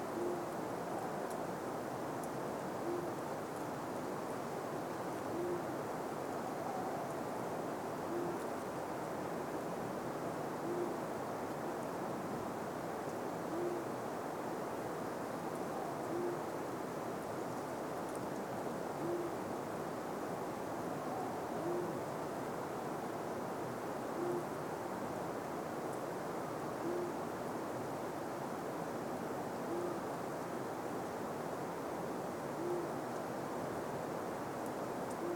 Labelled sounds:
Long-eared Owl (Asio otus)
- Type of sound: song